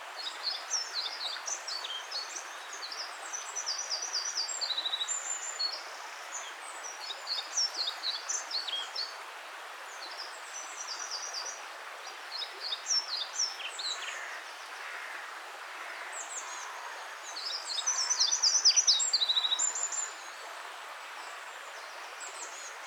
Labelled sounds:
European Pied Flycatcher (Ficedula hypoleuca)
- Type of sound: song